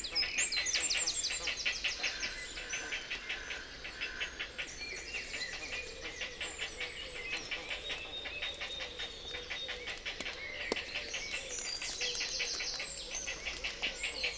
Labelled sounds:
Grey Heron (Ardea cinerea)